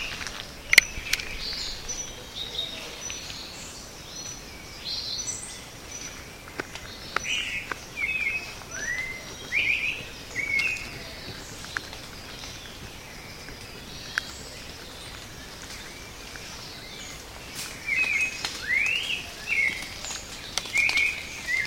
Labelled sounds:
White-throated Thrush (Turdus assimilis)
- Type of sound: song